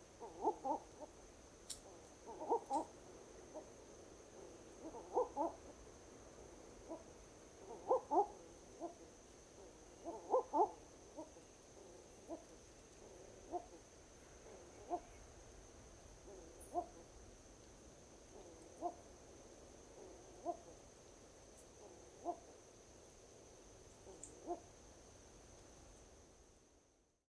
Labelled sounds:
Barking Owl (Ninox connivens)
- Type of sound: call